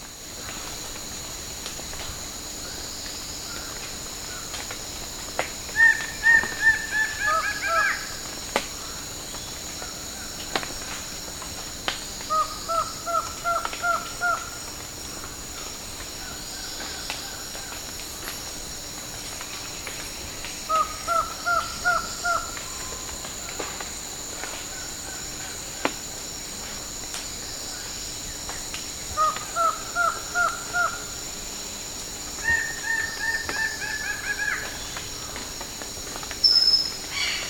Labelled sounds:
White-shouldered Antshrike (Thamnophilus aethiops)